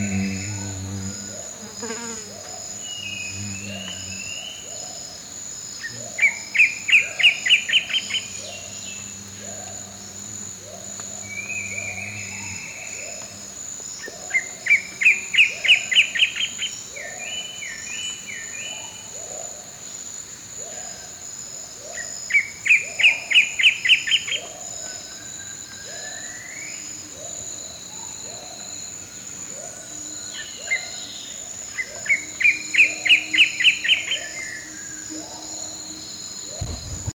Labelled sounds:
Black Antbird (Cercomacroides serva)
- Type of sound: song